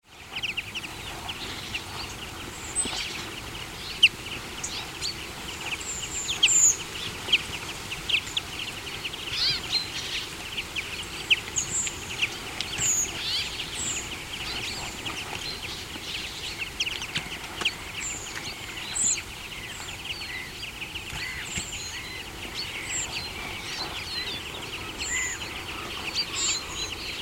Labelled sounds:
Common Chaffinch (Fringilla coelebs)
- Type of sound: flight call
- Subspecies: coelebs
- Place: Sønderho, Fanø, Region of Southern Denmark, Denmark
- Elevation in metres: 0
- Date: 2019-10-13 08:00